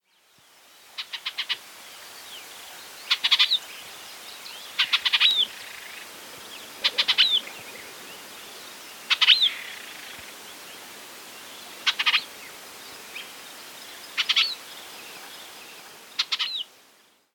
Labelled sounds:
Icterine Warbler (Hippolais icterina)
- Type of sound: alarm call
- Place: JB Marks Local Municipality, Southern DC, North West, South Africa
- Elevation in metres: 1400
- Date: 2020-01-19 08:30